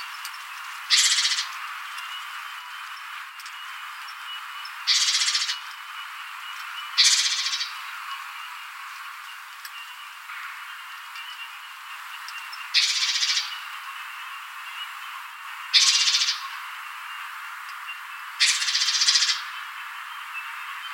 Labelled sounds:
Great Tit (Parus major)
- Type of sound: alarm call